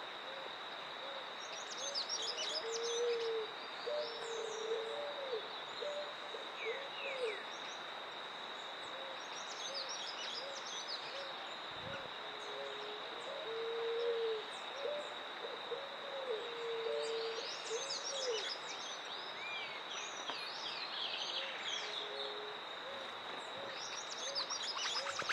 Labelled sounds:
Golden-chevroned Tanager (Thraupis ornata)